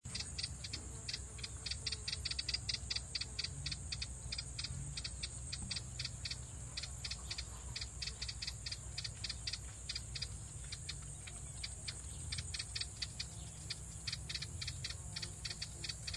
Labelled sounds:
Baikal Bush Warbler (Locustella davidi)
- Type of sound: call
- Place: Tambon Mae Tha, Amphoe Mae Tha, Chang Wat Lampang, Thailand
- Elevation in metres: 280
- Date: 2017-11-21 16:30